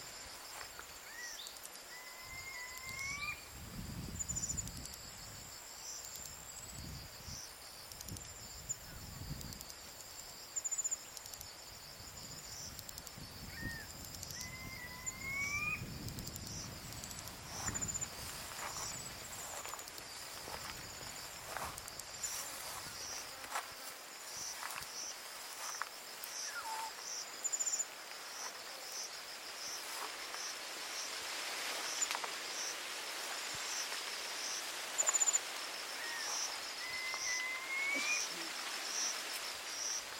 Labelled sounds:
Brown Quail (Synoicus ypsilophorus)
- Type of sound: song
- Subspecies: raaltenii
- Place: Assalaino, Lautem, East Timor
- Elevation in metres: 480
- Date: 2013-04-14 17:30